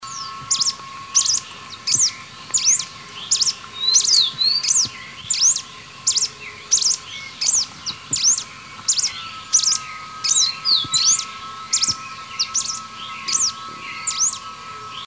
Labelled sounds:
Black-capped Warbling Finch (Microspingus melanoleucus)
- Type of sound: song
- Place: Salta: Quebrada de la Horqueta 1, Argentina
- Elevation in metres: 1021
- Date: 2017-12-09 06:03